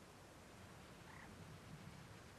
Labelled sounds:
Common Moorhen (Gallinula chloropus)
- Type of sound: nocturnal flight call
- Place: Carolles, Manche, Normandie, France
- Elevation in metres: 60
- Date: 2022-03-15 23:30